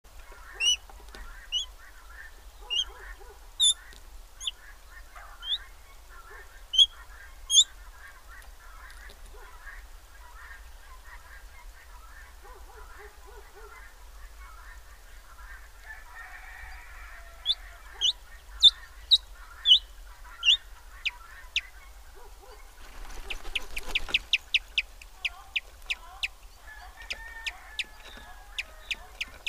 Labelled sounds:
Black-winged Kite (Elanus caeruleus)
- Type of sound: call, flight call
- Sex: female, male
- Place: espartinas, sevilla, andalucía, Spain
- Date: 2017-01-20